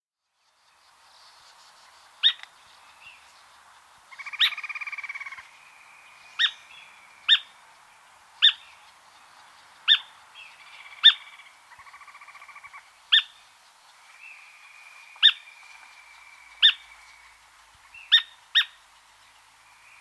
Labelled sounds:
Unicolored Tapaculo (Scytalopus unicolor)
- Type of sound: call
- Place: Cajamarca area, Cajamarca, Peru
- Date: 2008-01-11 08:00
- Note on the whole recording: ID certainty 100%. (Archiv. tape 528 side A track 127 seq. A)